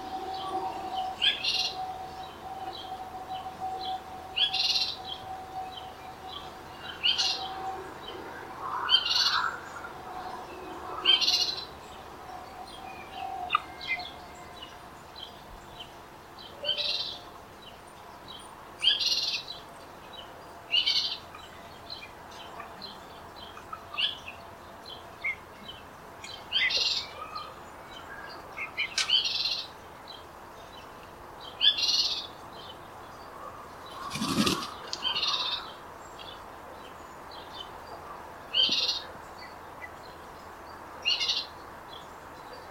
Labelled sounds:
Swainson's Thrush (Catharus ustulatus)